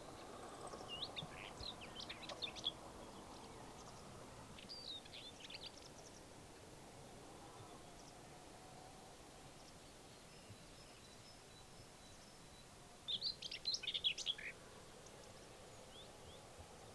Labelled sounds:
Common Whitethroat (Curruca communis)